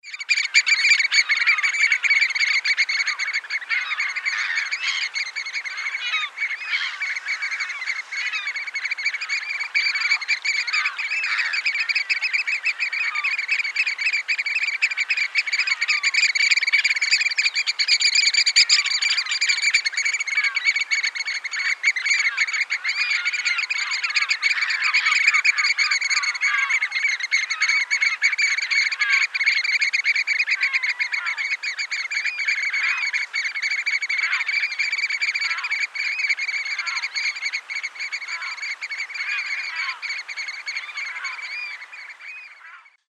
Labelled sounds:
American Oystercatcher (Haematopus palliatus)
- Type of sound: song
- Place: Rio Maipo, V Region, Chile
- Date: 2003-10-15